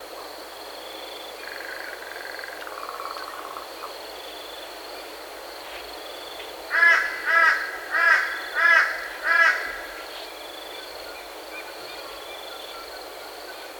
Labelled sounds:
Torresian Crow (Corvus orru)
- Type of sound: call
- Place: Fraser Island, Fraser Coast Regional, Queensland, Australia
- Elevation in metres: 60
- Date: 2016-12-22 06:00
- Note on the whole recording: Starts with gargle call leading into typical advertising calls